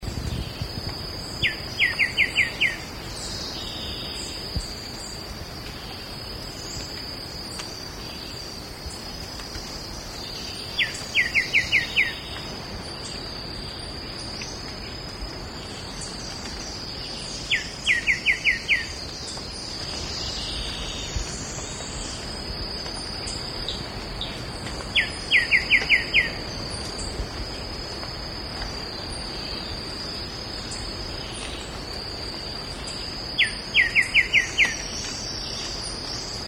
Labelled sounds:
White-winged Becard (Pachyramphus polychopterus)
- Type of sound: song
- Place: Ubatuba, SP. Praia Vermelha do Sul, Brazil
- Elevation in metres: 10
- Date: 1994-10-08 08:12
- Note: in well wooded condominium